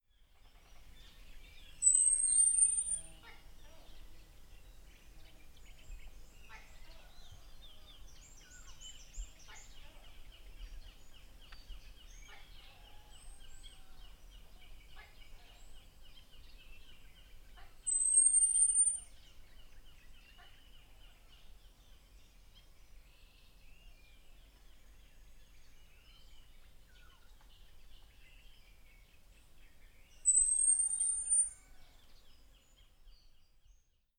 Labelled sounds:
Timor Stubtail (Urosphena subulata)
- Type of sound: song
- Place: Bolatena, Northern Roti, Indonesia
- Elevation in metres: 10
- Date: 2016-10-08 06:30